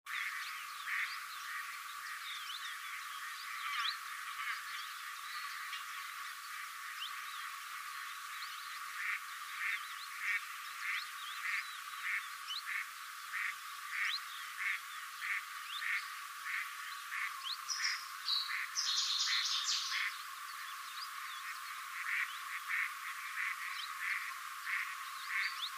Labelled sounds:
Common Chiffchaff (Phylloscopus collybita)
- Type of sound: call
- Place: corredor del guadaíra, sevilla, andalucía, Spain
- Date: 2015-03-07
- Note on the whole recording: Chif-chaf songscape. Various birds calling. River with many trees and principally tamarix. Songscape de mosquitero, varios ejemplares llamando. Un arroyo con algunos árboles variados, hábitat bastante degradado en los alrededores pero con un buen tarajal